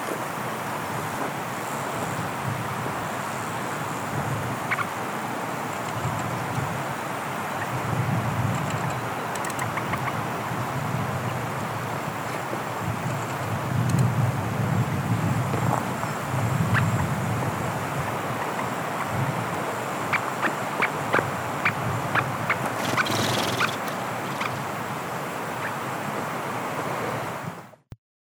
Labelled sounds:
Palkachupa Cotinga (Phibalura boliviana)
- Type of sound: call